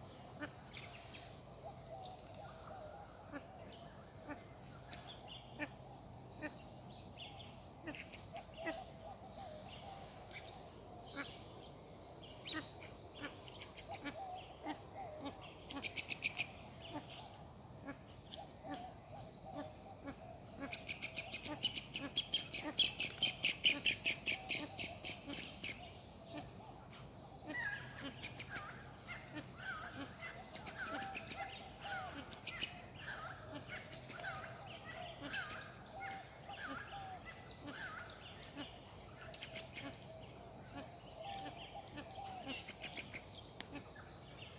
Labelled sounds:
Raja Shelduck (Radjah radjah)